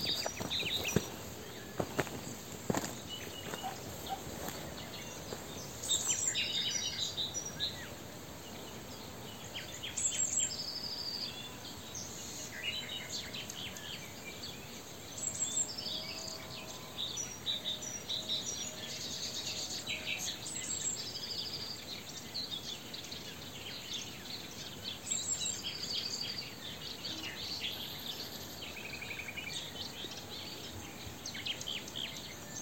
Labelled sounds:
Great Tit (Parus major)